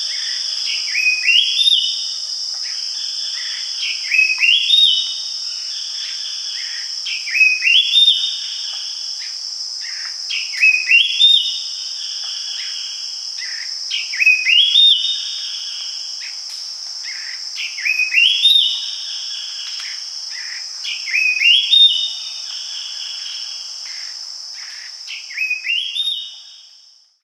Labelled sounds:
White-chested Babbler (Pellorneum rostratum)
- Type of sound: song